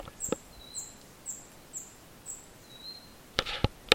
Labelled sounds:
Buff-bellied Hummingbird (Amazilia yucatanensis)
- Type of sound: call
- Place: Camino Vigia Chico, Quintana Roo, Mexico
- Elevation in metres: 10
- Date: 2017-01-18 09:00